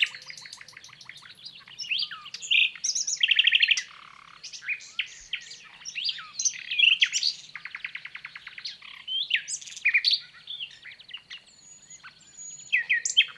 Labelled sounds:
Common Nightingale (Luscinia megarhynchos)
- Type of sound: song